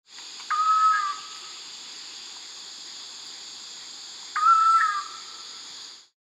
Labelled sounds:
Screaming Piha (Lipaugus vociferans)
- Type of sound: call
- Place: Brownsberg, Brokopondo, Suriname
- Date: 2014-03-17 17:00